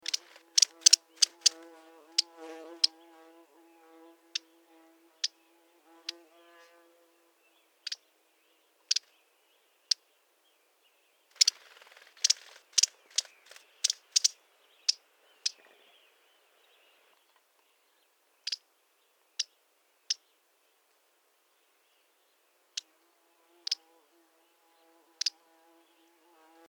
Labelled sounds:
Dark-bellied Cinclodes (Cinclodes patagonicus)
- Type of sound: call
- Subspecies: chilensis
- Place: Lago Colbun, VII Region, Chile
- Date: 2010-02-03 08:00